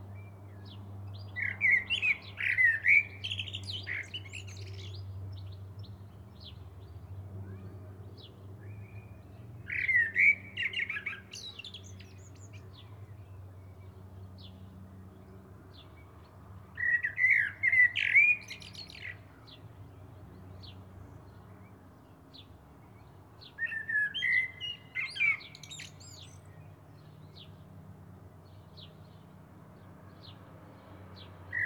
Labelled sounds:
Common Blackbird (Turdus merula)
- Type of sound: song